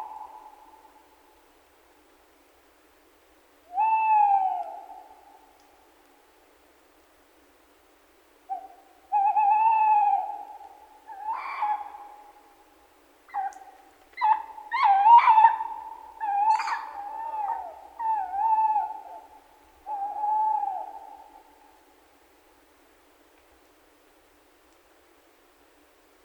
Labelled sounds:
Tawny Owl (Strix aluco)